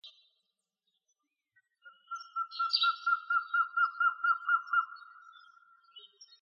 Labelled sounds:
Blue-crowned Trogon (Trogon curucui)
- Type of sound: song
- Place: Campo Grande, MS, Brazil
- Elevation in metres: 530
- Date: 2007-10-31 7:30
- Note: um macho vocalizando no fio de poste, próximo a reserva de cerrado